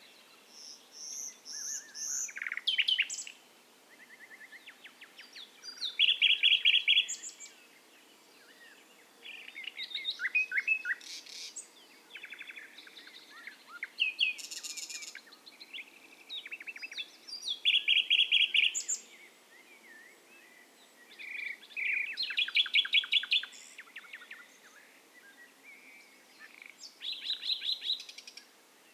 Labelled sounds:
Common Nightingale (Luscinia megarhynchos)
- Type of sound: song